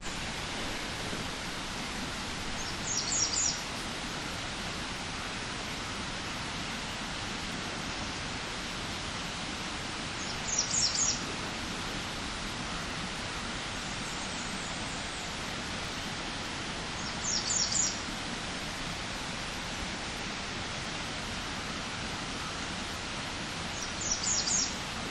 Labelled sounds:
American Redstart (Setophaga ruticilla)
- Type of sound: song
- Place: Ten Mile River Scout Reservation, Narrowsburg, Tusten, New York, United States
- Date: 2011-05-21 7:00
- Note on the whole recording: Always giving this specific song